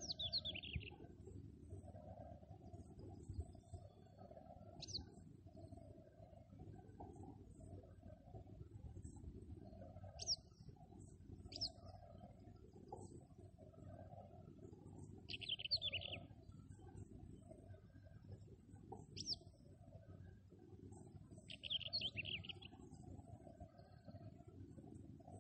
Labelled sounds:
Western Black-eared Wheatear (Oenanthe hispanica)
- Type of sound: song